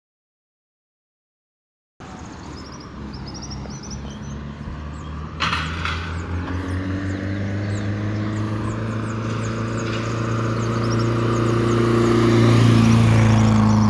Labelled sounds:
Tropical Kingbird (Tyrannus melancholicus)
- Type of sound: song
- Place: Barrio Peralonso, Manizales, Caldas, Colombia
- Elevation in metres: 2100
- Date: 2023-09-22 17:18
- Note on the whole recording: Temperatura atmosférica aproximada: 14°C , individuo observado en cables de alumbrado público